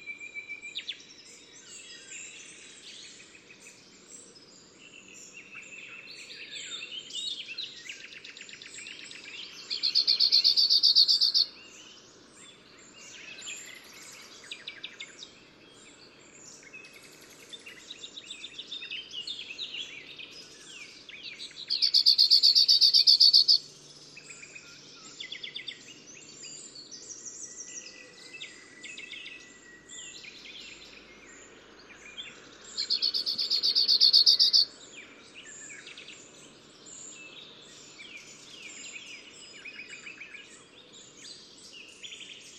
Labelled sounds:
Cirl Bunting (Emberiza cirlus)
- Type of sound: song